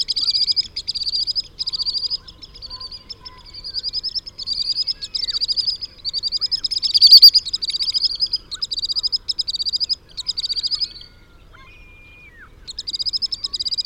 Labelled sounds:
Common Sandpiper (Actitis hypoleucos)